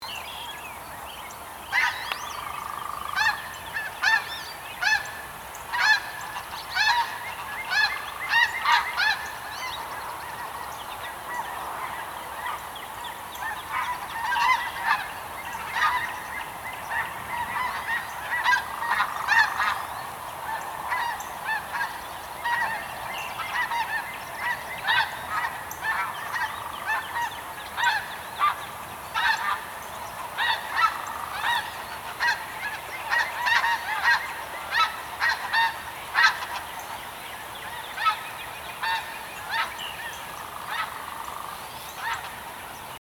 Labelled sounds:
Snow Goose (Anser caerulescens)
- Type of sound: call, flight call
- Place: Tama (near Burlington), Des Moines, Iowa, United States
- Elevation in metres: 220
- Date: 2022-03-14 08:00
- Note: Flying 100 or so meters overhead, large flock